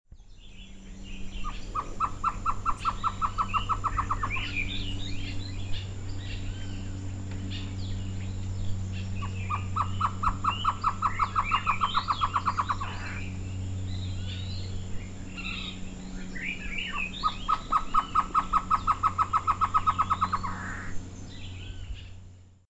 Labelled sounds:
Great Antshrike (Taraba major)
- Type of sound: song
- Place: Esquipulas, Quepos. Puntarenas, Costa Rica
- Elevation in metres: 260
- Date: 2017-04-16 07:30
- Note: single bird calling naturally from canebrake on hillside, then flew closer to me and continued calling